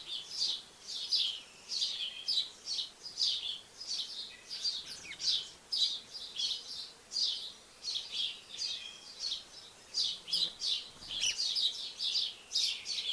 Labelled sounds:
House Sparrow (Passer domesticus)